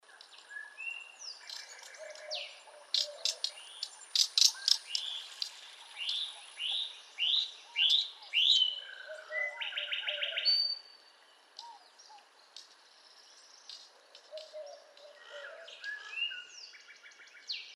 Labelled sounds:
Green Kingfisher (Chloroceryle americana)
- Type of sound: call
- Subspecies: hachisukai
- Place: Arroyo Mentidero y Rio Cuchujaqui, Sonora, Mexico
- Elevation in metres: 240
- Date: 2018-07-24 07:30
- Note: two birds, mostly in flight